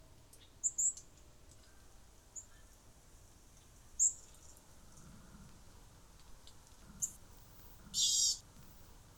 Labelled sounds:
Varied Tit (Sittiparus varius)
- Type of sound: call
- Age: adult
- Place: Qingjian Park, Shanghai, China
- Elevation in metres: 10
- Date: 2023-12-20 12:17
- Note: za——